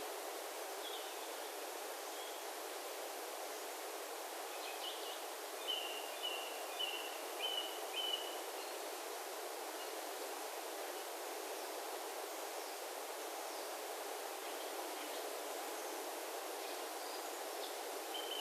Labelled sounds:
Song Thrush (Turdus philomelos)